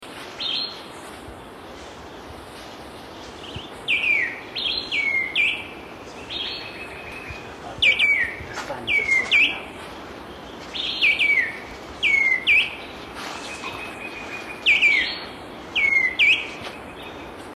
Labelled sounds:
African Emerald Cuckoo (Chrysococcyx cupreus)
- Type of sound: call
- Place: Woodbush Forest, Limpopo, South Africa
- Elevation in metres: 1426
- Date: 2003-10-11